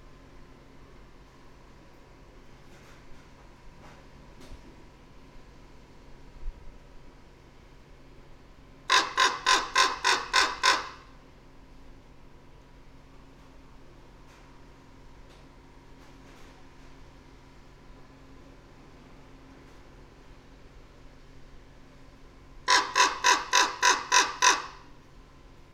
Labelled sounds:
Northern Raven (Corvus corax)
- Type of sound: call